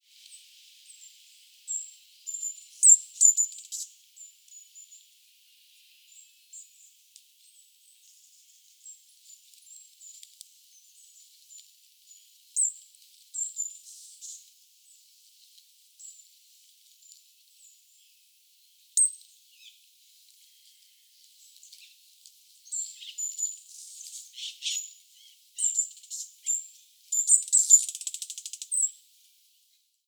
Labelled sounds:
Green-backed Firecrown (Sephanoides sephaniodes)
- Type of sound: begging call, call
- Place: Corel, Talca, VII Región, Chile
- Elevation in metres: 550
- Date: 2017-07-22 13:00